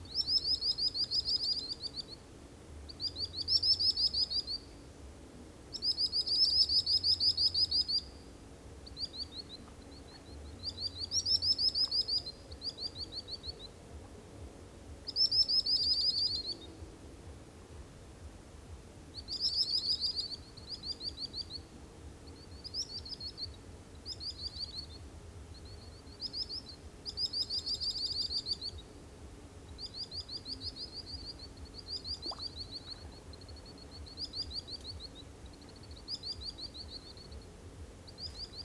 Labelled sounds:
Common Sandpiper (Actitis hypoleucos)
- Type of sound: call